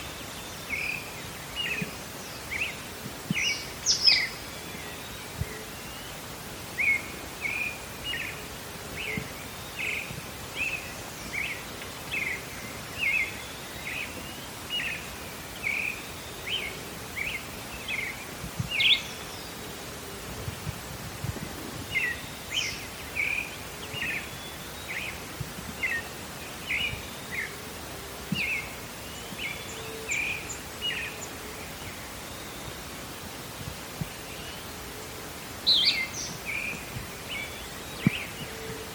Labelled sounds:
Greenish Elaenia (Myiopagis viridicata)
- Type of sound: calls
- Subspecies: viridicata
- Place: Salta: Quebrada de la Horqueta 3, Argentina
- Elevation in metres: 1100
- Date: 2022-12-18 08:26